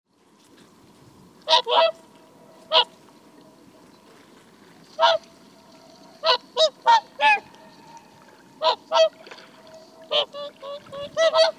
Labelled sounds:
Whooper Swan (Cygnus cygnus)
- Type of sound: alarm call
- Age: juvenile
- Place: Gmina Zatory (near Burlaki), pułtuski, mazowieckie, Poland
- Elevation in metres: 70
- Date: 2014-02-22 16:40